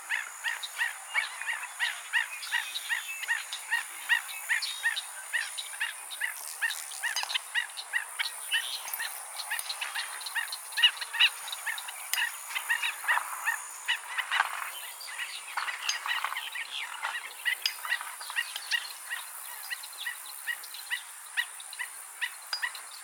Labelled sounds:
Black-necked Stilt (Himantopus mexicanus)
- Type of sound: alarm call
- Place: Kissimmee Prairie, Okeechobee County, Florida, United States
- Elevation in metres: 20
- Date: 2018-04-12 11:30
- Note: Two birds in shallow wetland in middle of the prairie. They called for quite awhile and then eventually flew off when I advanced further